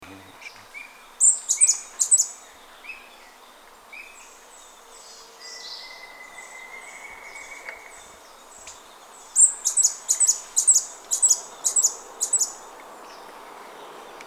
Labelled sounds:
Azure-crowned Hummingbird (Saucerottia cyanocephala)
- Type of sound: song
- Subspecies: cyanocephala
- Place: 4 km southwest of La Joya de Santa María, Oaxaca, Mexico
- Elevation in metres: 190
- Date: 2015-04-01 16:24